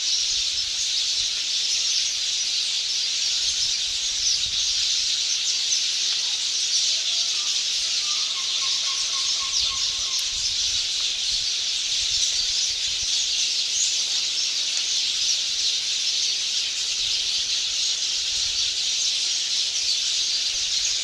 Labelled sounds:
House Sparrow (Passer domesticus)
- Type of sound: call